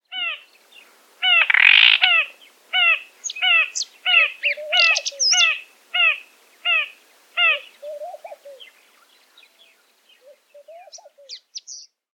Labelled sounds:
Acacia Pied Barbet (Tricholaema leucomelas)
- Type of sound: call
- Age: adult
- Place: City of Matlosana (near Hartbeesfontein), Southern DC, North West, South Africa
- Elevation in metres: 1500
- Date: 2021-06-25 08:00
- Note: Calling from top of thorn tree